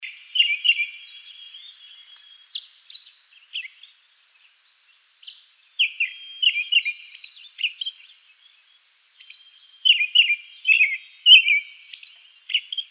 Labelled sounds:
American Robin (Turdus migratorius)
- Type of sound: song
- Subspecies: migratorius
- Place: Luyben Mainline Access Road, Liard Highway, British Columbia, Canada
- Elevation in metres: 500
- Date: 2014-06-15 10:53
- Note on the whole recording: individual No 2 recorded today at this location; singing from high in an aspen